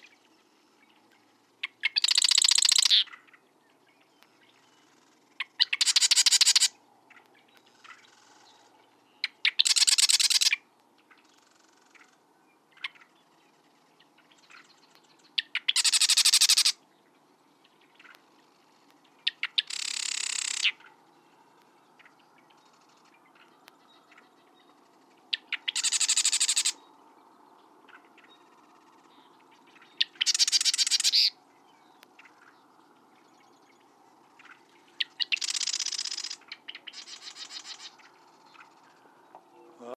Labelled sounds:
Marsh Wren (Cistothorus palustris)
- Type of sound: song